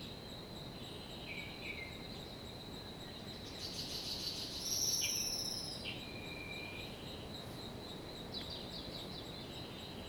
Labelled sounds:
Melanesian Thicketbird (Cincloramphus whitneyi)
- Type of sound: song